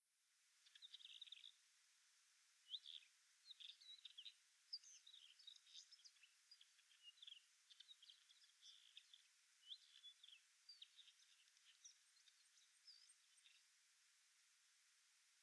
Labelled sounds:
Northern Wheatear (Oenanthe oenanthe)
- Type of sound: call, song
- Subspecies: oenanthe
- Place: Yukon, Unorganized, Yukon, Yukon Territory, Canada
- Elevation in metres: 1600
- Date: 2018-06-04 22:15
- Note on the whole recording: Same location as XC433552